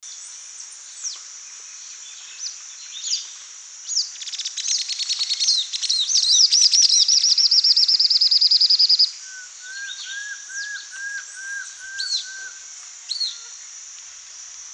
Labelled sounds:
Grey Elaenia (Myiopagis caniceps)
- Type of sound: song
- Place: Fredberg logging road, Sipaliwini, Suriname
- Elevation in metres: 90
- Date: 2019-07-27 08:46